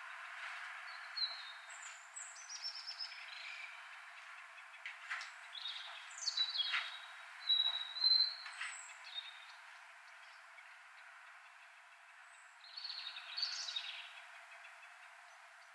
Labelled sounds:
European Robin (Erithacus rubecula)
- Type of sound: song